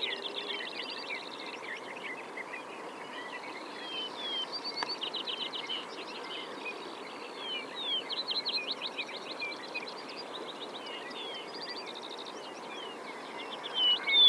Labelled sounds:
Vesper Sparrow (Pooecetes gramineus)
- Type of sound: song